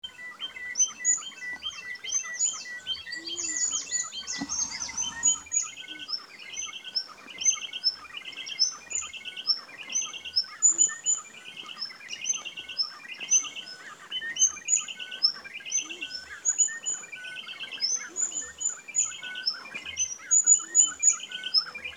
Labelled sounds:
Rufous Wren (Cinnycerthia unirufa)
- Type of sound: song
- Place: Puerta de Rayo, Subachoque, Cundinamarca, Colombia
- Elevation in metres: 3100
- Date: 2019-04-14 10:00